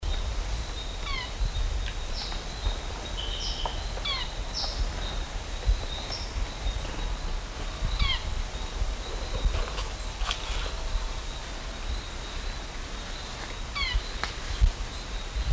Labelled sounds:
Chestnut-breasted Chlorophonia (Chlorophonia pyrrhophrys)
- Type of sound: call
- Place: Finca La Siberia, Roncesvalles, Tolima, Colombia
- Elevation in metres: 2800
- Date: 2000-01-11 11:09